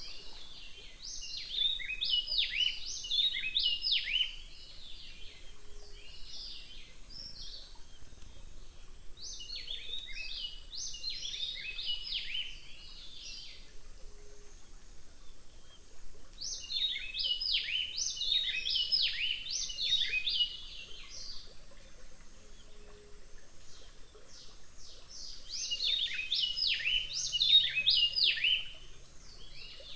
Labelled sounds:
Spot-breasted Wren (Pheugopedius maculipectus)
- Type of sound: song
- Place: Matías Romero Avendaño, Oaxaca, Mexico
- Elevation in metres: 50
- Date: 2013-07-18 10:00